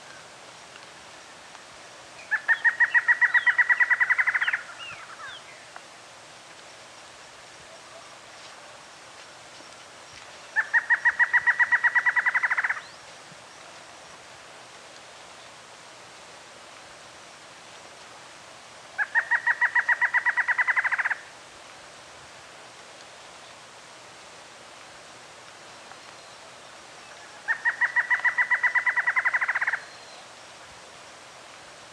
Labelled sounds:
Planalto Slaty Antshrike (Thamnophilus pelzelni)
- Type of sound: song